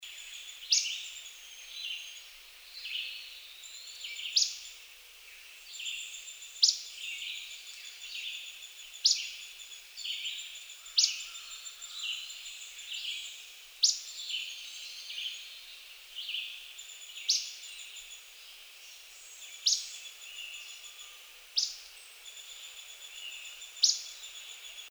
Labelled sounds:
Acadian Flycatcher (Empidonax virescens)
- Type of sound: call
- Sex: female
- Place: Newark, New Castle, Delaware, United States
- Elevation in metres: 60
- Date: 2013-06-09 14:30
- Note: building nest